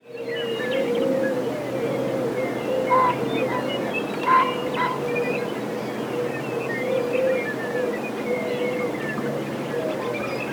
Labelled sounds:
Common Pheasant (Phasianus colchicus)
- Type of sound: song
- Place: Hale Ponds SWA, Yuma Co., Colorado, United States
- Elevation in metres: 1100
- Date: 2017-04-14 6:31